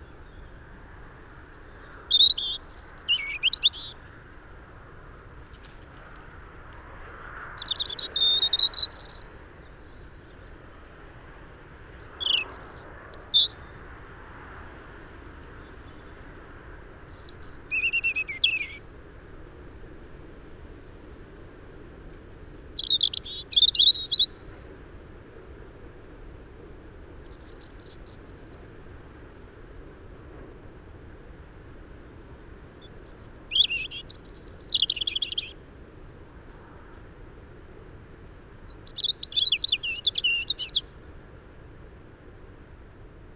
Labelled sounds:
European Robin (Erithacus rubecula)
- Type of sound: song